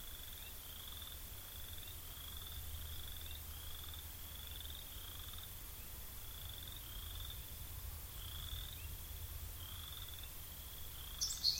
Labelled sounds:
Nelson's Sparrow (Ammospiza nelsoni)
- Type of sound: song
- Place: Foam Lake No. 276 (near Margo), Division No. 10, Saskatchewan, Canada
- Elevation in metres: 550
- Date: 2014-06-12 23:00